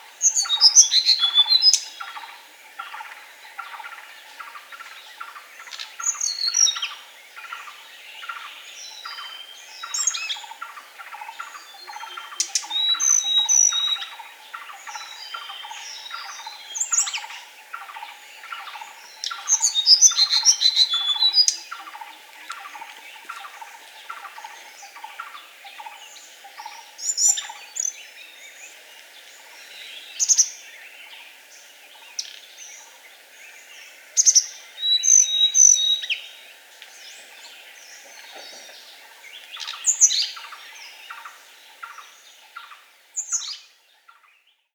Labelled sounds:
Blue-throated Blue Flycatcher (Cyornis rubeculoides)
- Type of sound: song